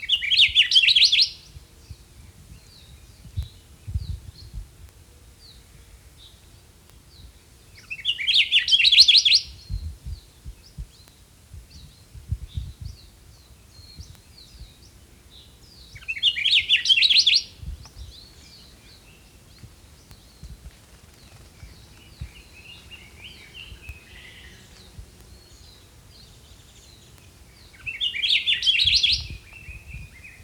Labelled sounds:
Akiapolaau (Hemignathus wilsoni)
- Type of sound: song